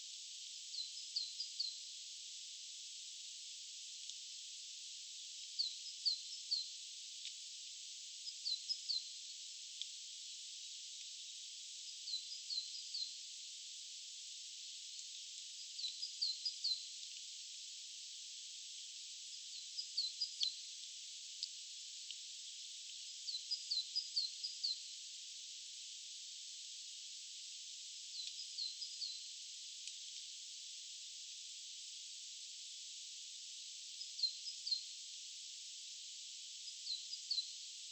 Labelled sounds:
Coal Tit (Periparus ater)
- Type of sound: song